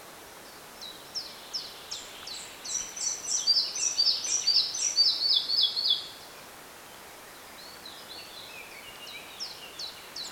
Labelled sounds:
Red-breasted Flycatcher (Ficedula parva)
- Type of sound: song